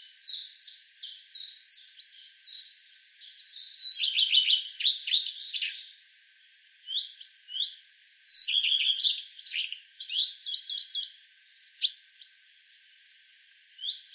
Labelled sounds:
Common Redstart (Phoenicurus phoenicurus)
- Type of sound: song